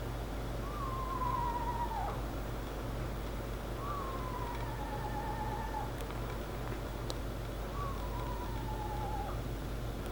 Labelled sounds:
Eastern Screech Owl (Megascops asio)
- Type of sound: call, whinny
- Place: Falmouth, Barnstable, Massachusetts, United States
- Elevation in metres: 10
- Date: 2013-11-25 17:00